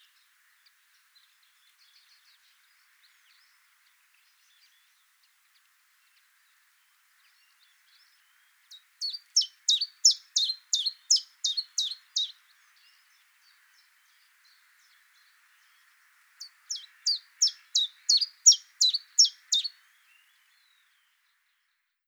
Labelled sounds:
Common Chiffchaff (Phylloscopus collybita)
- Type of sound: song